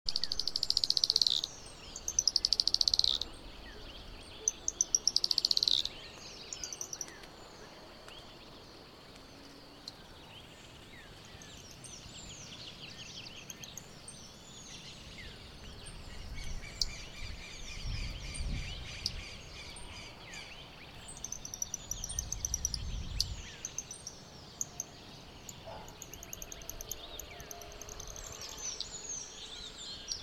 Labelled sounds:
Fork-tailed Flycatcher (Tyrannus savana)
- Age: adult
- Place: Foz do Iguaçu, Foz do Iguaçu, Paraná, Brazil
- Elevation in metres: 180
- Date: 2020-10-05 06:08